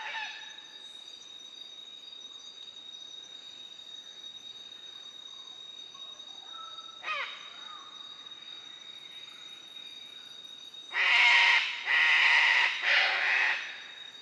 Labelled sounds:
Sulphur-crested Cockatoo (Cacatua galerita)
- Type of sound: call